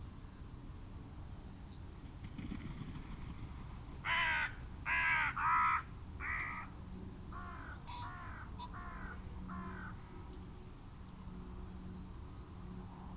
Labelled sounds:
Carrion Crow (Corvus corone)
- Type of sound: call
- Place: Ryedale District (near West Lutton), North Yorkshire, England, United Kingdom
- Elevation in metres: 100
- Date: 2017-03-06 07:29